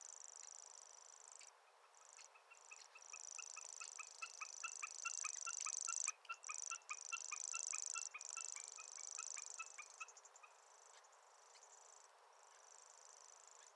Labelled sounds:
Common Grasshopper Warbler (Locustella naevia)
- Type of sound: song